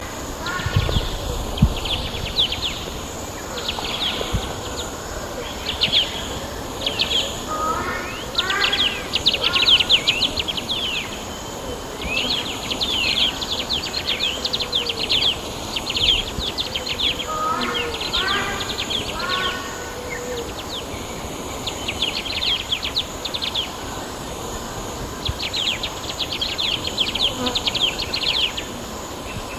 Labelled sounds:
Golden Cuckooshrike (Campochaera sloetii)
- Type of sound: song
- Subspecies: sloetii
- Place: Waropen Atas, Papua, Indonesia
- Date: 2007-05-04 17:35